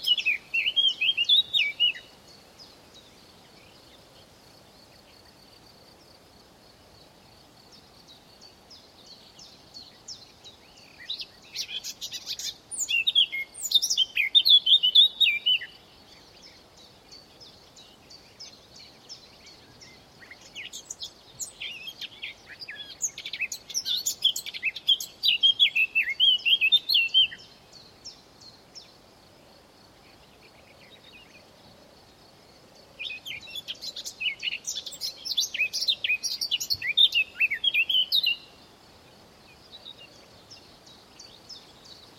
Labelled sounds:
Eurasian Blackcap (Sylvia atricapilla)
- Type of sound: song